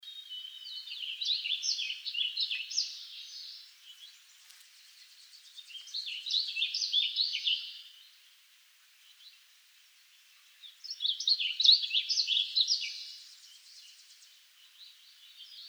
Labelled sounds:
Warbling Vireo (Vireo gilvus)
- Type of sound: song
- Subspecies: swainsoni
- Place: Luyben Mainline Access Road, Liard Highway, British Columbia, Canada
- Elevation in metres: 500
- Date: 2014-06-15 11:00
- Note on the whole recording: Individual No 2 recorded today at this location